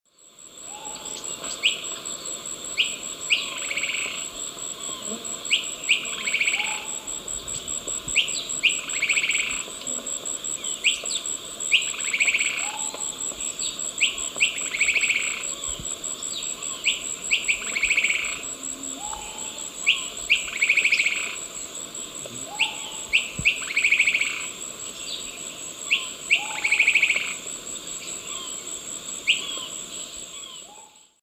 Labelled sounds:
Brown-rumped Foliage-gleaner (Automolus melanopezus)
- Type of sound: song
- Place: Orellana: 'Maxus' road km 37 (27 km SSE Pompeya), Ecuador
- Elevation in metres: 275